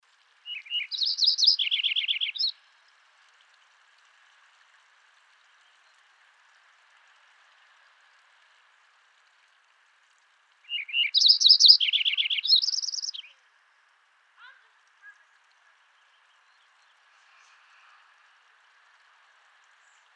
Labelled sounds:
Lincoln's Sparrow (Melospiza lincolnii)
- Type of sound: song
- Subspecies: alticola
- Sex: male
- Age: adult
- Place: Bald Mountain, Uinta Mountains, Summit County, Utah, United States
- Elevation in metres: 3200
- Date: 2018-06-15 15:21
- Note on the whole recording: interval altered at 1:07 by about 20 minutes; singing from the skirt of dead branches 1.5 m up on a limber pine near a lake; some wind problems